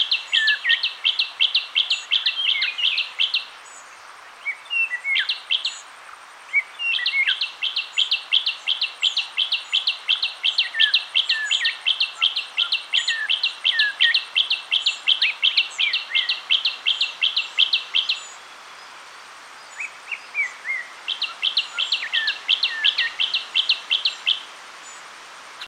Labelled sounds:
Grey Apalis (Apalis cinerea)
- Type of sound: song